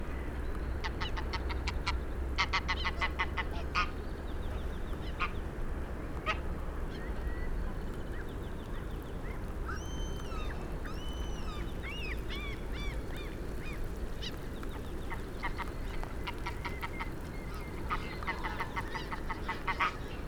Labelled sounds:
Greylag Goose (Anser anser)
- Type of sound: call, flight call
- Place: Dervaig, Argyll and Bute, United Kingdom
- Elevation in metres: 0
- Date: 2013-04-15 06:19